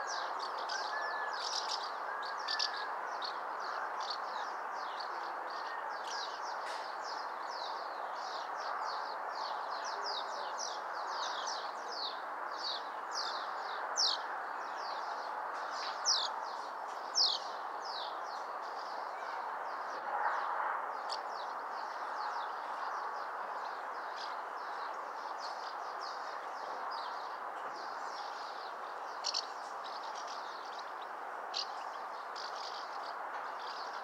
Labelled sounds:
Common House Martin (Delichon urbicum)
- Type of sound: flight call